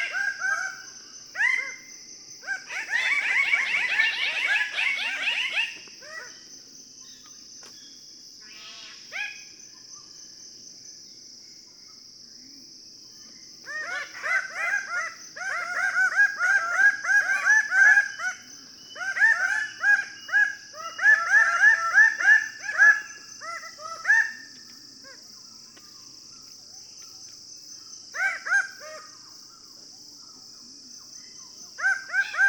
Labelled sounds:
Red Bird-of-paradise (Paradisaea rubra)
- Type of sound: song